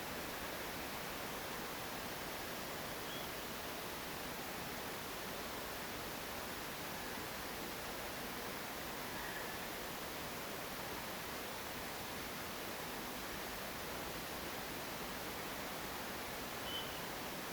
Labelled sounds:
Water Rail (Rallus aquaticus)
- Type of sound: nocturnal flight call
- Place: Valencia city, Comunidad Valenciana, Spain
- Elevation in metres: 10
- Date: 2020-05-09 02:10